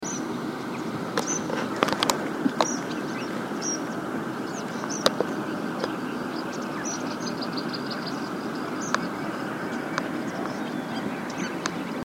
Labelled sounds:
Water Pipit (Anthus spinoletta)
- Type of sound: call
- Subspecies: coutellii
- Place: Bik'at Beit She'an (near Kfar Ruppin), North District, Israel
- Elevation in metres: -250
- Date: 2013-11-16 15:30